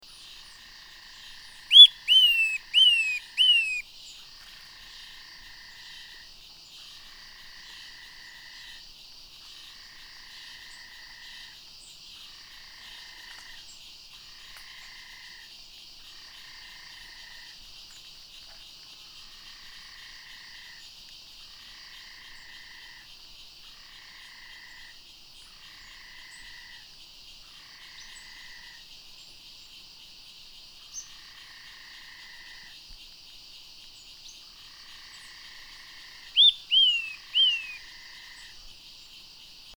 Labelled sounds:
Pale-edged Flycatcher (Myiarchus cephalotes)
- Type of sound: song
- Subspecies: cephalotes
- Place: RNA Arrierito Antioqueño, Anorí, Antioquia, Colombia
- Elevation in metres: 1700
- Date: 2011-06-17 09:00